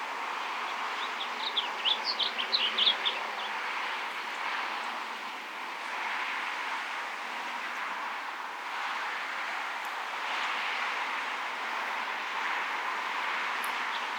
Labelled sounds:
Blue Grosbeak (Passerina caerulea)